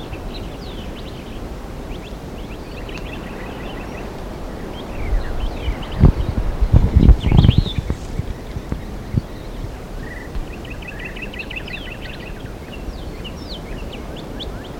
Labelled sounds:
White-eyed Vireo (Vireo griseus)
- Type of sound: song